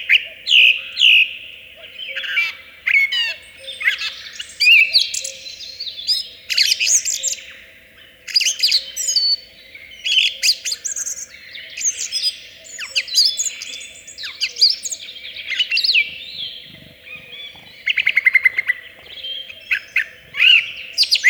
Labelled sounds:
Song Thrush (Turdus philomelos)
- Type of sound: song